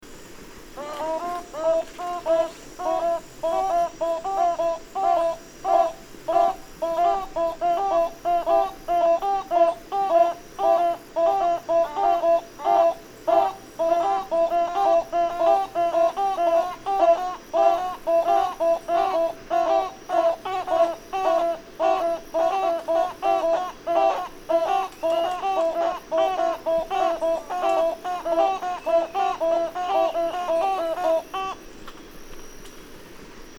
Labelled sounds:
Toucan Barbet (Semnornis ramphastinus)
- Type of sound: duet, song
- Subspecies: caucae
- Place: RNA Las Tangaras, Choco, Colombia
- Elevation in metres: 1800
- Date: 2011-06-24 08:20